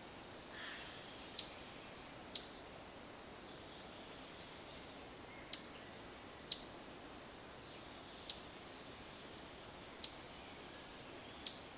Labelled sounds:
Collared Flycatcher (Ficedula albicollis)